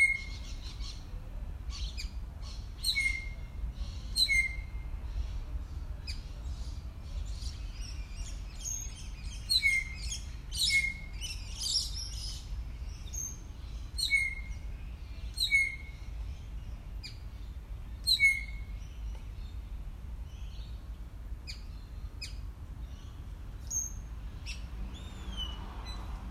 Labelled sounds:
Australasian Figbird (Sphecotheres vieilloti)
- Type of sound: call